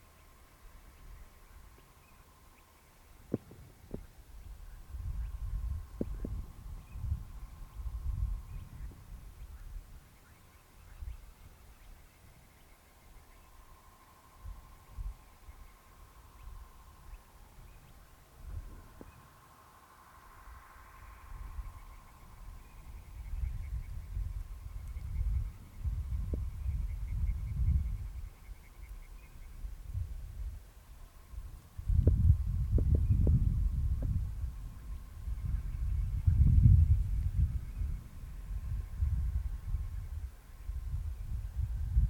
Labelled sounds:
Spotted Crake (Porzana porzana)
- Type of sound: song